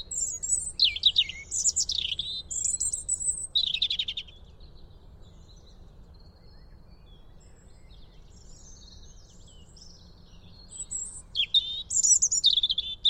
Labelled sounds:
European Robin (Erithacus rubecula)
- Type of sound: song